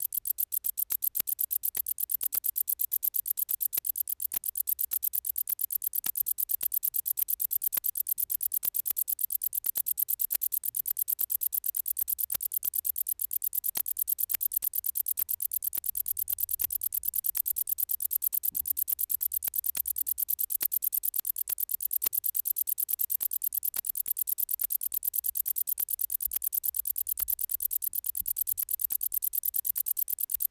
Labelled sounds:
Wartbiter (Decticus verrucivorus)
- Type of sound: calling song